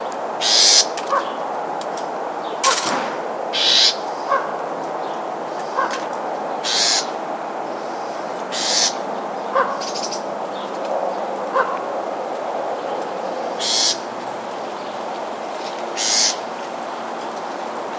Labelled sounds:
Bewick's Wren (Thryomanes bewickii)
- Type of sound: call
- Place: Bishop, Inyo County, California, United States
- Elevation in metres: 1300
- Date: 2015-11-28 09:50
- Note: High pass filter ran and amplified. Raven in background possibly same as XC294189 and XC294190